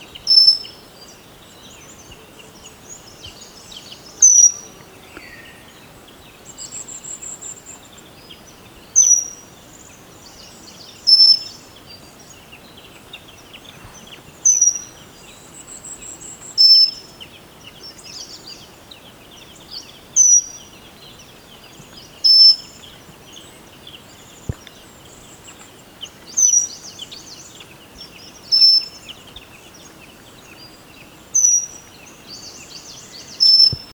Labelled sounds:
Pygmy Cupwing (Pnoepyga pusilla)
- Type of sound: song